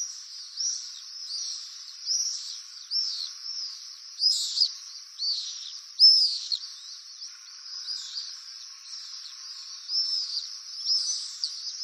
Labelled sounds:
Pallid Swift (Apus pallidus)
- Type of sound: flight call